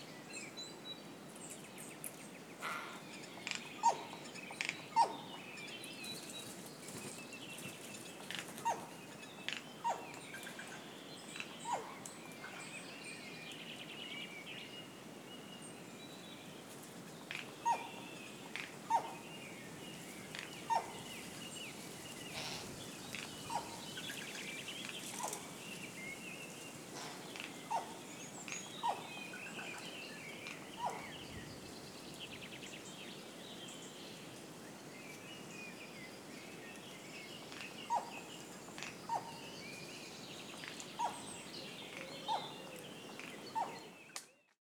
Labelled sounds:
Eurasian Jay (Garrulus glandarius)
- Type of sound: call